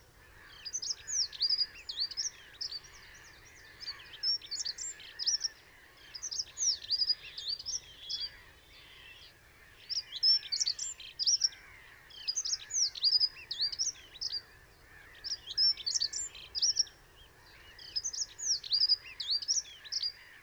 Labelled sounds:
Dunnock (Prunella modularis)
- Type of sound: song